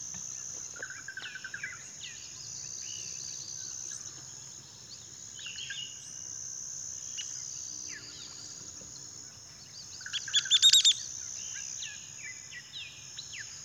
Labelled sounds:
Mouse-colored Tyrannulet (Phaeomyias murina)
- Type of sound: song
- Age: adult
- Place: Piedras, Tolima, Colombia
- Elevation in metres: 650
- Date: 2022-04-17 06:10